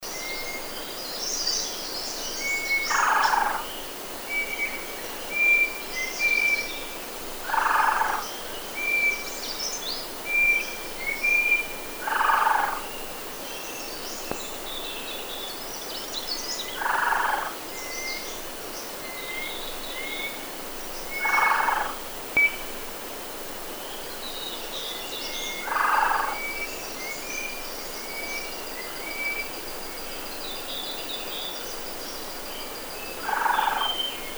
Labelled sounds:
Moustached Kingfisher (Actenoides bougainvillei)
- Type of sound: call
- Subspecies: excelsus
- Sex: male
- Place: Chupukama Ridge Guadalcanal 1470m, Solomon Islands
- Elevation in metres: 1470
- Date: 2015-09-17 08:10
- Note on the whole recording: Continuation of the same male as in XC290398